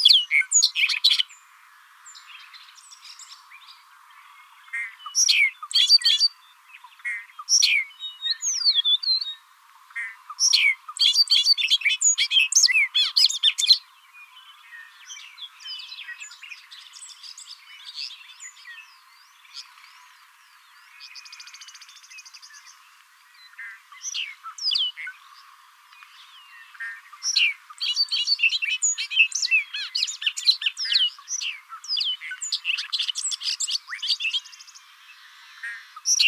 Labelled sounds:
Bobolink (Dolichonyx oryzivorus)
- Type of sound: song